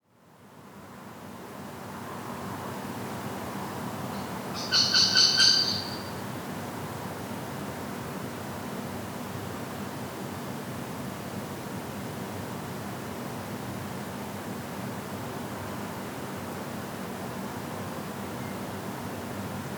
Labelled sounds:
Little Owl (Athene noctua)
- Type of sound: call
- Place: Urbanização Mato Santo Espírito, Tavira, Faro, Portugal
- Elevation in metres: 30
- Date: 2021-09-01 01:35